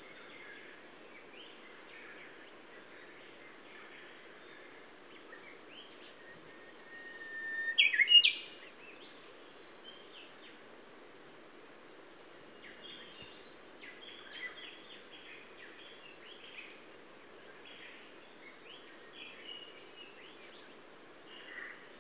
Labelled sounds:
Fiji Bush Warbler (Horornis ruficapilla)
- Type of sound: song